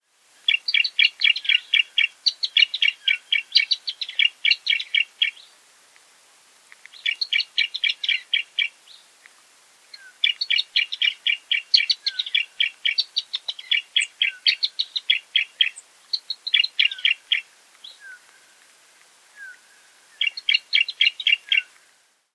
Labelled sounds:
Bar-throated Apalis (Apalis thoracica)
- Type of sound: duet
- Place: Southwell, near Port Alfred, Eastern Cape, South Africa
- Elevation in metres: 260
- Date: 2022-03-25 08:55
- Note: Pair calling from valley thicket, male with lower-pitched call